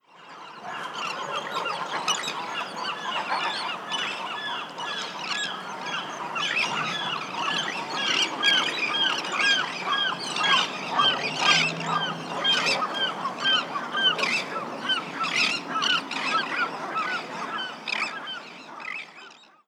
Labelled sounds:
Western Gull (Larus occidentalis)
- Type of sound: call
- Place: Cayucos, San Luis Obispo County, California, United States
- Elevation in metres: 10
- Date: 2017-08-15 18:18